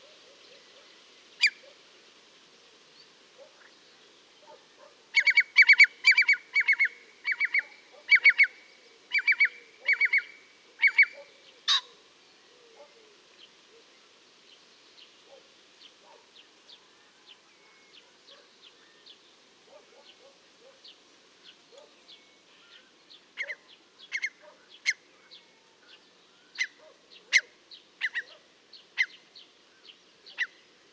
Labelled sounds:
Eurasian Curlew (Numenius arquata)
- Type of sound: call, flight call
- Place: Wageningen, Wageningen, Gelderland, Netherlands
- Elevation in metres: 0
- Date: 2017-06-04 06:00